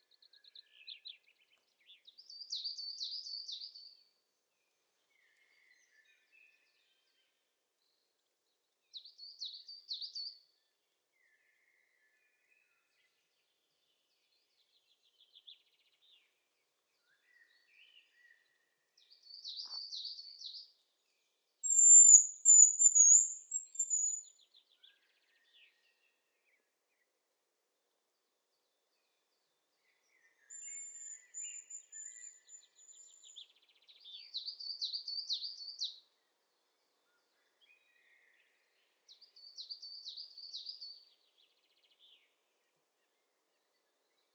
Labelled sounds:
Hazel Grouse (Tetrastes bonasia)
- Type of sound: song